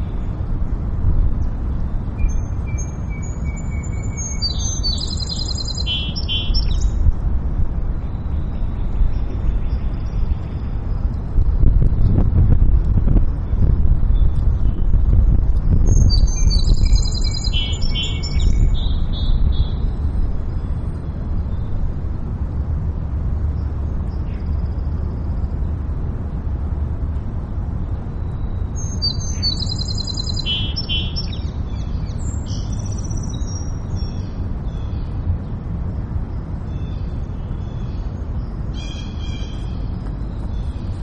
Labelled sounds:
Song Sparrow (Melospiza melodia)
- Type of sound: song